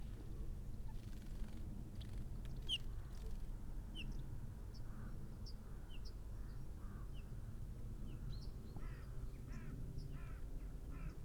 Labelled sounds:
Eurasian Bullfinch (Pyrrhula pyrrhula)
- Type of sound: call, flight call
- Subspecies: europaea
- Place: Ryedale District, (near Helperthorpe), North Yorkshire, England, United Kingdom
- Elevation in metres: 90
- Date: 2019-11-19 07:50